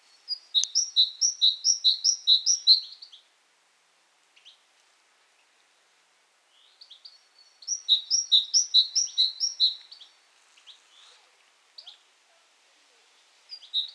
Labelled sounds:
Great Tit (Parus major)
- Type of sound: song
- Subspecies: corsus
- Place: Bonifacio, Corse-du-Sud, Corse, France
- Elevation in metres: 20
- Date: 2019-04-09 14:30